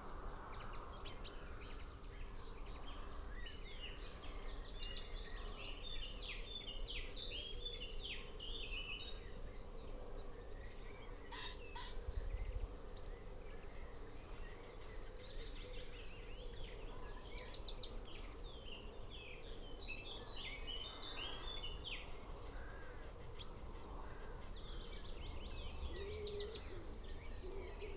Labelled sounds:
Willow Warbler (Phylloscopus trochilus)
- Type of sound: song